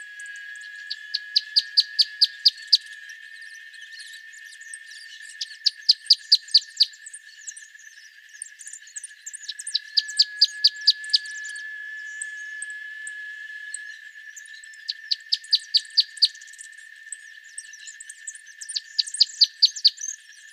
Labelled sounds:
Bolivian Earthcreeper (Tarphonomus harterti)